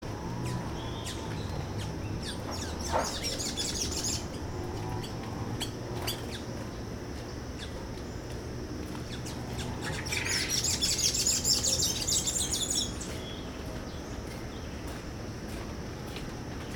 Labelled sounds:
Blue-grey Tanager (Thraupis episcopus)
- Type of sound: song
- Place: Arenal Observatory Lodge, Fortuna, Costa Rica
- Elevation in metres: 260
- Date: 2017-01-14 06:30